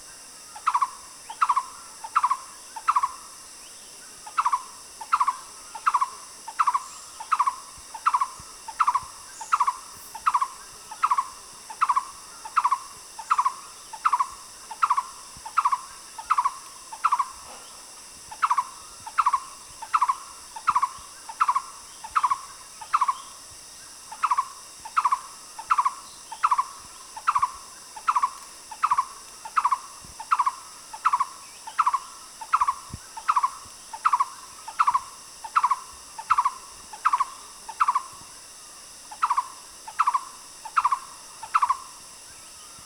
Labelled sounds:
Blue-throated Barbet (Psilopogon asiaticus)
- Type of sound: song
- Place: Kaeng Krachan National Park, Panoenthung Campsite, Km 30, Phetchaburi, Thailand
- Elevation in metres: 950
- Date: 2014-03-13 11:15
- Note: One in tall tree at km 29.5 just below summit